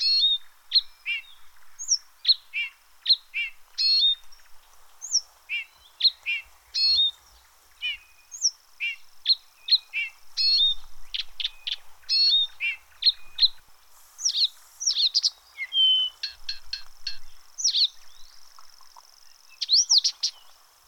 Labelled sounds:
Blyth's Reed Warbler (Acrocephalus dumetorum)